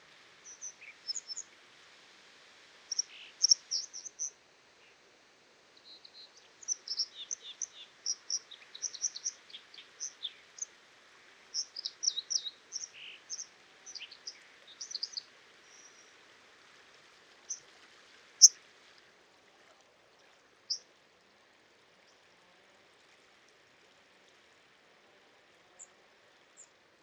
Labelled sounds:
White-throated Dipper (Cinclus cinclus)
- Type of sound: call, song
- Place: Menétrux-en-Joux, Jura, Bourgogne-Franche-Comté, France
- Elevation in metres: 650
- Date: 2021-03-27 09:00